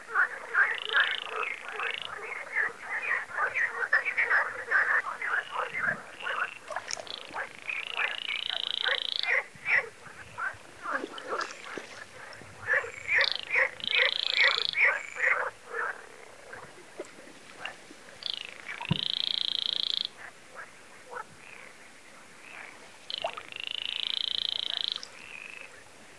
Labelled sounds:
Baillon's Crake (Zapornia pusilla)
- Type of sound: song
- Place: Arles, Bouches-du-Rhône, Provence-Alpes-Côte d'Azur, France
- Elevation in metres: 0
- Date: 2020-05-28 03:00